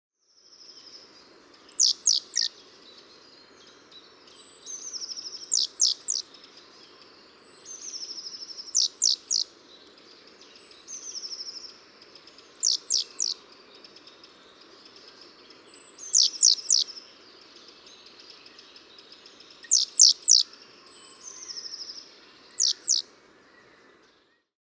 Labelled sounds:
Great Tit (Parus major)
- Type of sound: call
- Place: Zwin, West-Vlaanderen, Belgium
- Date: 2011-04-10